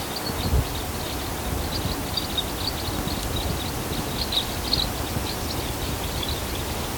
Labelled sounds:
Red Crossbill (Loxia curvirostra)
- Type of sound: flight call
- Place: Mölndal, Mölndal Municipality, Västra Götalands län, Sweden
- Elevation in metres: 30
- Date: 2021-08-29 09:30
- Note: approx. 30 birds at about 150 meters from me. recorded with videomic me and a FP2. 12 db noisereduction with audacity